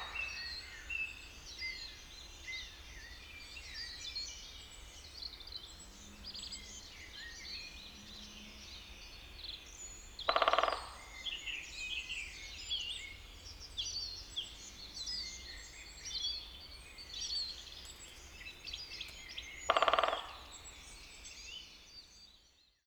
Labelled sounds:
Great Spotted Woodpecker (Dendrocopos major)
- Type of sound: song